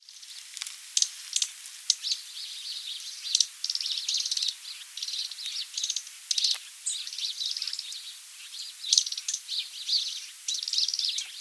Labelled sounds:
Red-breasted Flycatcher (Ficedula parva)
- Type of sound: call
- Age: adult
- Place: Khar Turan National Park (near Biyārjomand), Shahrud, Semnan, Iran
- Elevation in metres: 1100
- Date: 2019-04-27 08:00